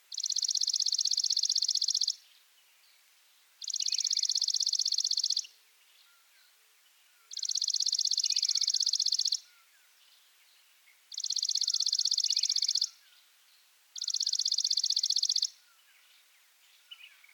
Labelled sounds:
Chipping Sparrow (Spizella passerina)
- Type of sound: song